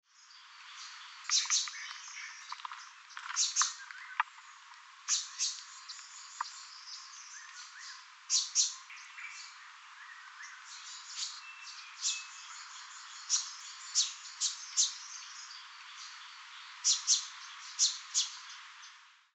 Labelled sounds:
Eastern Double-collared Sunbird (Cinnyris mediocris)
- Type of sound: call
- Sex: male
- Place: Ol Doinyo Sabuk National Park, Machakos, Kenya
- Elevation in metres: 2100
- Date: 2015-10-24 11:30
- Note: Calling while foraging low down in thick foliage